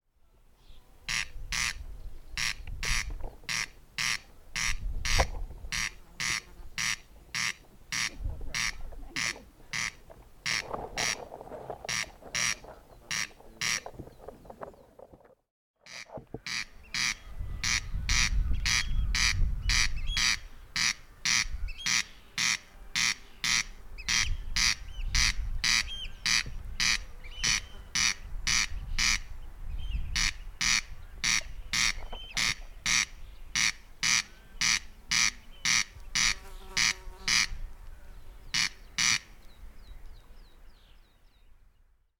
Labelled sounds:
Corn Crake (Crex crex)
- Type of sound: call
- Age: adult
- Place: Tory Island, Ireland
- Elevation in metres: 10
- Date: 2021-07-13 15:30
- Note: Two cuts from same bird, calling from west edge of West Town (by The Club)